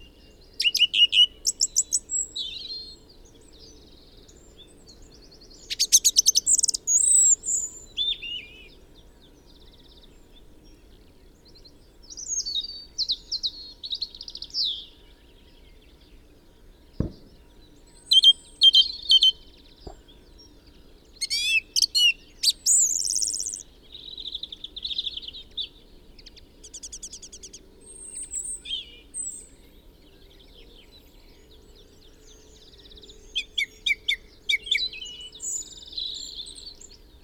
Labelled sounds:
Song Thrush (Turdus philomelos)
- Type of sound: song